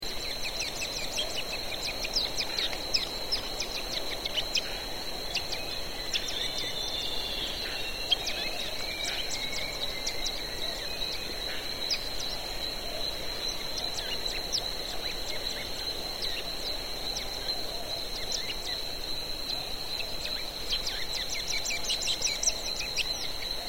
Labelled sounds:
Tiny Hawk (Accipiter superciliosus)
- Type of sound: begging call
- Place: Serranía Bala, Pilón Lajas Biosphere Reserve, Beni, Bolivia
- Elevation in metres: 350
- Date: 1996-10-10 6:33
- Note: An adult feeding an immature